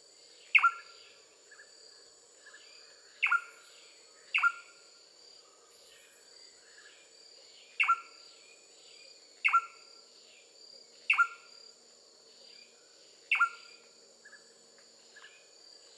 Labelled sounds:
Greater Racket-tailed Drongo (Dicrurus paradiseus)
- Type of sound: song